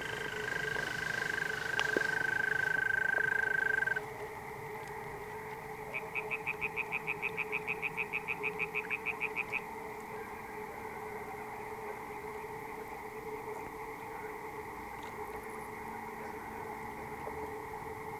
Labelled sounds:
European mole cricket (Gryllotalpa gryllotalpa)
- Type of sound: calling song